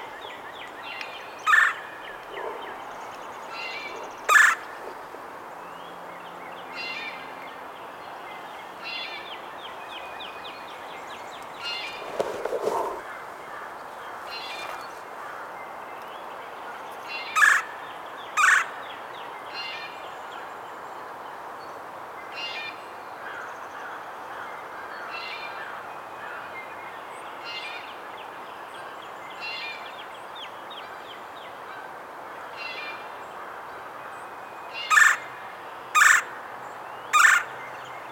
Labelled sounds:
Red-bellied Woodpecker (Melanerpes carolinus)
- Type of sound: call